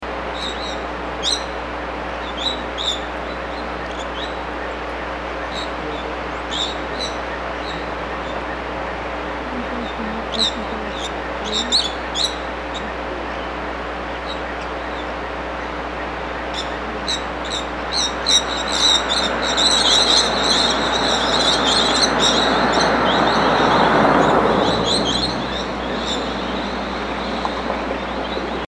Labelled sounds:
Sulphur-winged Parakeet (Pyrrhura hoffmanni)
- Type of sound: call, flight call
- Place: San Gerardo de Dota, San Jose, Costa Rica
- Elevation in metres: 2300
- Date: 2019-07-24 16:00